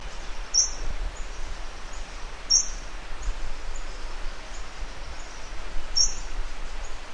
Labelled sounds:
Chestnut-headed Tesia (Cettia castaneocoronata)
- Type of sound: call
- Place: Eaglenest Wildlife Sanctuary, Arunachal Pradesh, India
- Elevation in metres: 2500
- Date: 2011-03-24 06:00